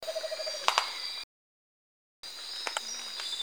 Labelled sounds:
Marbled Frogmouth (Podargus ocellatus)
- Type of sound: bill snaps
- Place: Nymbokrang, Indonesia
- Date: 2019-08-18 05:24
- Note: Two recordings combined